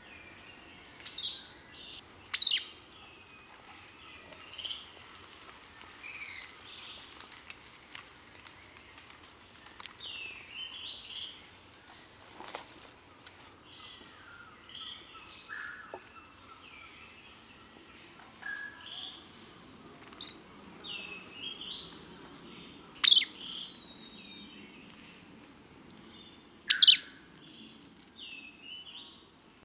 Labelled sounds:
Black-capped Foliage-gleaner (Philydor atricapillus)
- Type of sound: call